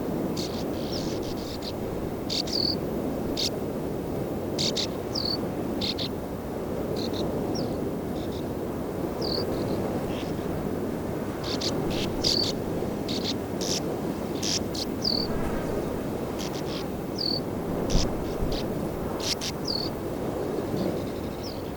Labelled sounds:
Eurasian Skylark (Alauda arvensis)
- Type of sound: call